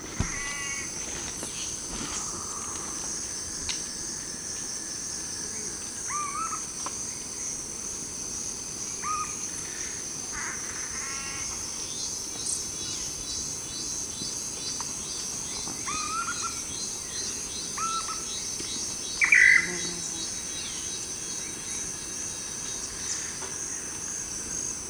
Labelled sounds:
Blue-backed Manakin (Chiroxiphia pareola)
- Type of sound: call